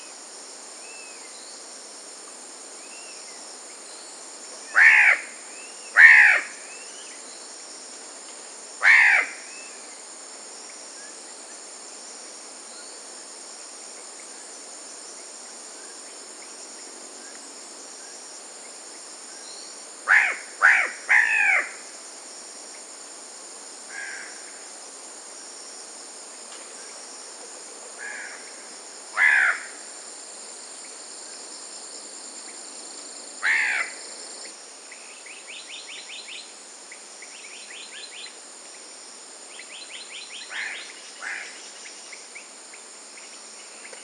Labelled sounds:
Small Crow (Corvus samarensis)
- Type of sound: call